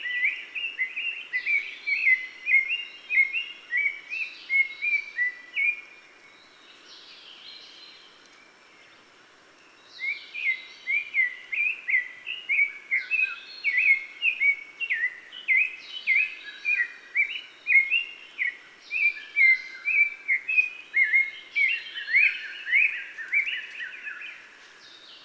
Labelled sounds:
African Thrush (Turdus pelios)
- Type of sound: song